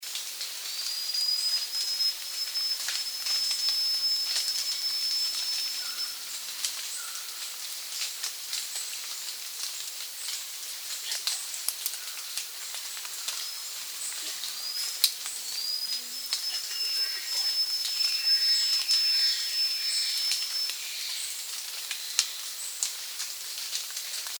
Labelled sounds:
Black-throated Robin (Plesiodryas albonotata)
- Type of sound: song
- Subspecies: griseiventris
- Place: Tari Valley, Southern Highlands Province, Papua New Guinea
- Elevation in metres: 2480
- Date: 2007-06-28 09:32